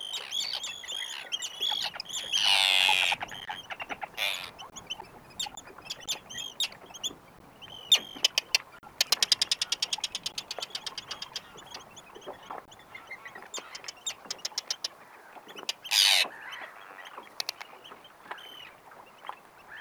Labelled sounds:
Arctic Tern (Sterna paradisaea)